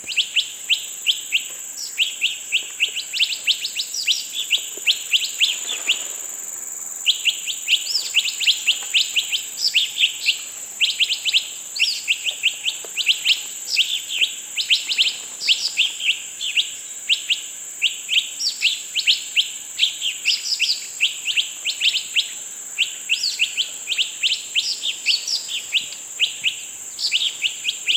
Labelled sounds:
Lesser Green Leafbird (Chloropsis cyanopogon)
- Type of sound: song
- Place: Jalan Badas, Belait, Brunei
- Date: 2021-05-23 17:17
- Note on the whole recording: A pair of males singing to/at each other and displaying (?) on the same tree. Acknowledgements: I took this sound recording during a fieldwork as a member of the Avian Evolution Lab from the National University of Singapore. Also thanks to Laura and Ulmar for coordinating the fieldwork